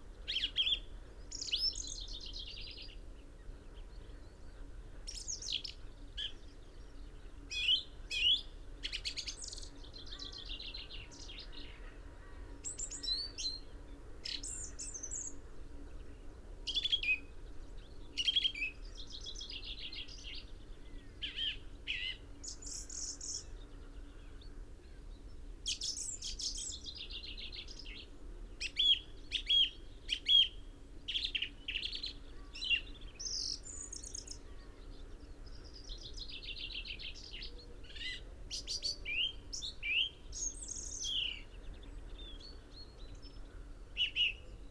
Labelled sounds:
Song Thrush (Turdus philomelos)
- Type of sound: song